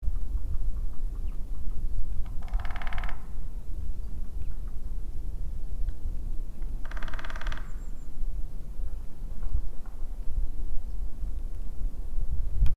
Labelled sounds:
Lesser Spotted Woodpecker (Dryobates minor)
- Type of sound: drumming
- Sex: male
- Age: adult
- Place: Vladimir, Gorod Vladimir, Vladimir Oblast, Russian Federation
- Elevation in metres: 100
- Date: 2024-03-30 11:00